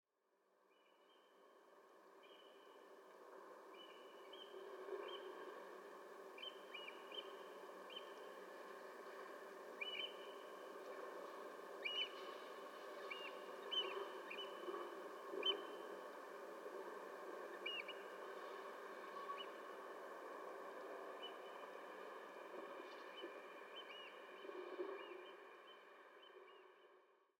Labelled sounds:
Eurasian Oystercatcher (Haematopus ostralegus)
- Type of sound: nocturnal flight call
- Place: Bünde Nordrhein- Westfalen., Germany
- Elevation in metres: 69
- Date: 2022-04-26 00:30